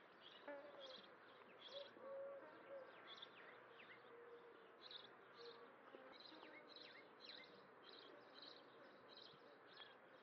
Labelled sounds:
Eurasian Collared Dove (Streptopelia decaocto)